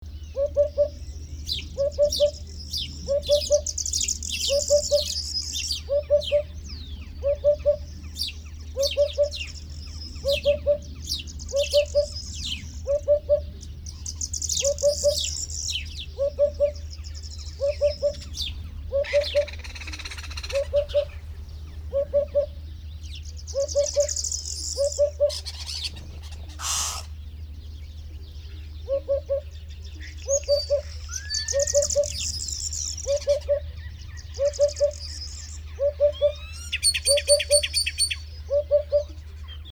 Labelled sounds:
Eurasian Hoopoe (Upupa epops)
- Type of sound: song
- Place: Tierra de Trujillo (near Trujillo), Cáceres, Extremadura, Spain
- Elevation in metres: 420
- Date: 2012-04-01 08:00